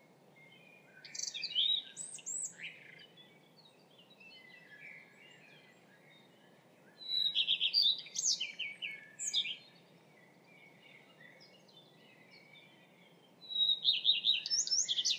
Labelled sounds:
Common Redstart (Phoenicurus phoenicurus)
- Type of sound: song